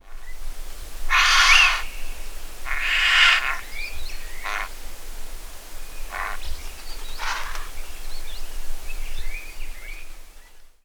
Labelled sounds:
Spotted Bowerbird (Chlamydera maculata)
- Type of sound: call
- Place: Bourke, Bourke Shire Council, New South Wales, Australia
- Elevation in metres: 110
- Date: 2013-01-06 07:00